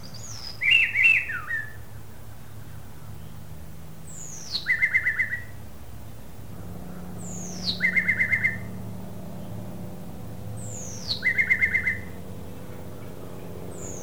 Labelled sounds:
White-breasted Wood Wren (Henicorhina leucosticta)
- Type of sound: song